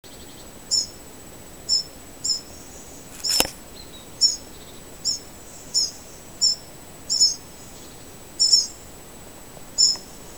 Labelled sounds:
Common Chiffchaff (Phylloscopus collybita)
- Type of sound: call
- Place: Campelo, Figueiró dos Vinhos, Coimbra, Portugal
- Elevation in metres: 900
- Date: 2014-07-07 10:45